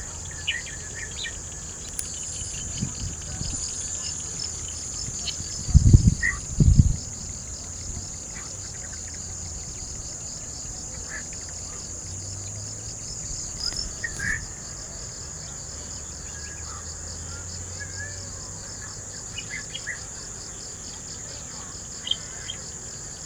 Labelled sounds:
Greater Swamp Warbler (Acrocephalus rufescens)